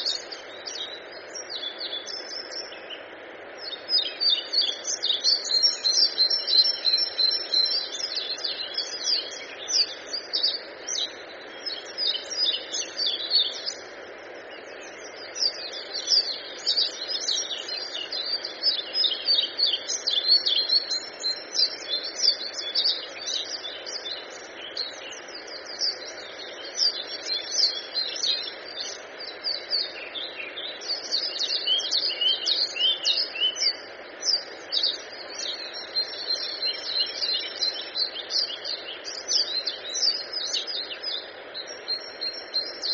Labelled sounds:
European Pied Flycatcher (Ficedula hypoleuca)
- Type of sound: song